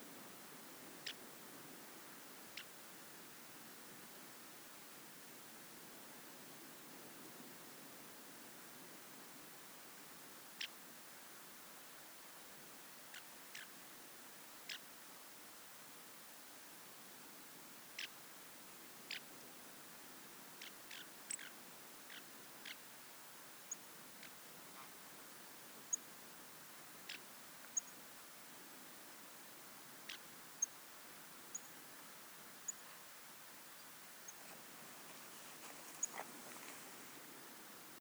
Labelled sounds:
White-fronted Ground Tyrant (Muscisaxicola albifrons)
- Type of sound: call